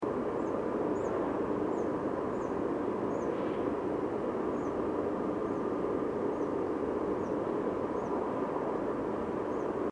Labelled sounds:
Hawfinch (Coccothraustes coccothraustes)
- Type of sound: flight call
- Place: Thames View Hill, Chafford Hundred, United Kingdom
- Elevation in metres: 30
- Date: 2017-10-15 02:00